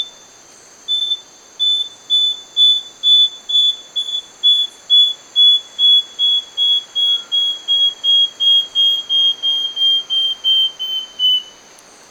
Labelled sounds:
Wing-banded Wren (Microcerculus bambla)
- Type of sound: song